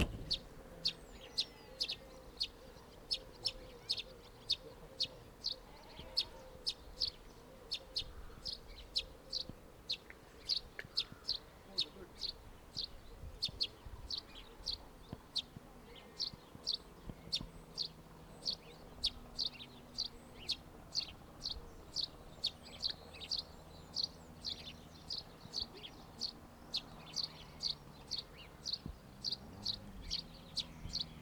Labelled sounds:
Eurasian Tree Sparrow (Passer montanus)
- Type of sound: call, song
- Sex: female, male
- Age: adult
- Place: Arrondissement d'Avranches (near Pontorson), Manche, Normandie, France
- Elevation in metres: 10
- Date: 2022-04-03 12:00